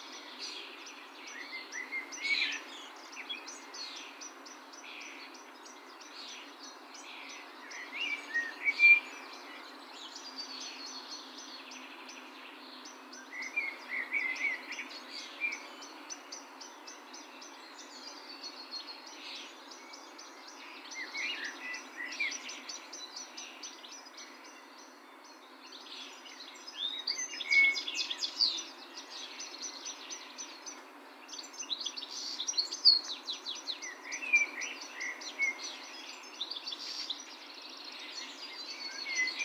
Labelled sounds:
European Goldfinch (Carduelis carduelis)